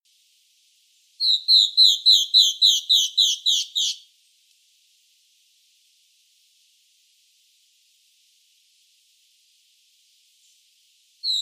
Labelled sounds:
Star-throated Antwren (Rhopias gularis)
- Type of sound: song
- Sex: male
- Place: Green Trail, Reserva Ecológica de Guapiaçu, RJ, Brazil
- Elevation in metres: 170
- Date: 2015-08-20 11:00